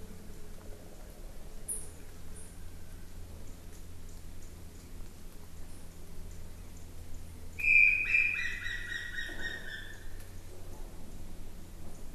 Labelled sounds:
Brown Tinamou (Crypturellus obsoletus)
- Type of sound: song